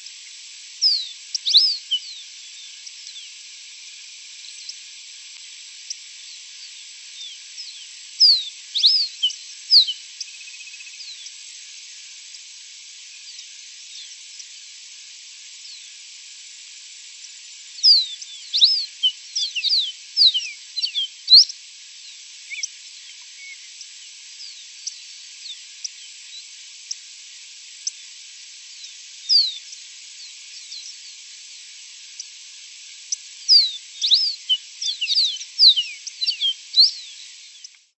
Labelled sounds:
Marsh Seedeater (Sporophila palustris)
- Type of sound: song